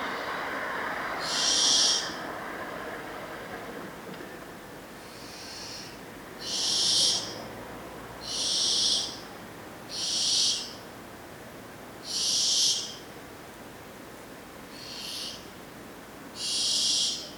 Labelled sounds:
Western Barn Owl (Tyto alba)